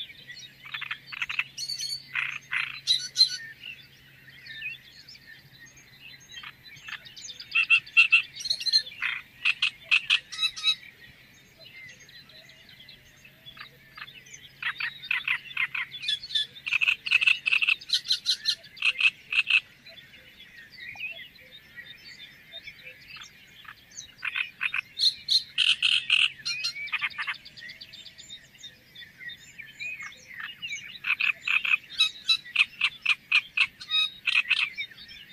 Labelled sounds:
Great Reed Warbler (Acrocephalus arundinaceus)
- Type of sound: song